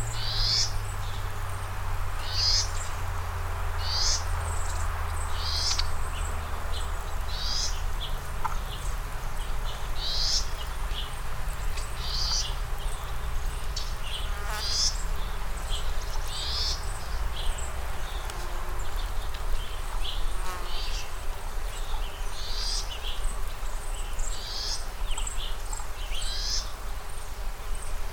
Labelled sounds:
Warbling Vireo (Vireo gilvus)
- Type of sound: adult Recorded on a Marantz PMD661 recorder using a Sennheiser ME66 microphone. playback-used:no